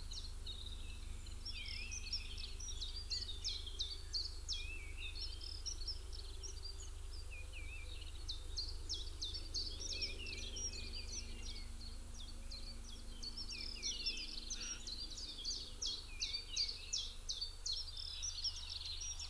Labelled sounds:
Common Chiffchaff (Phylloscopus collybita)
- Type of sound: song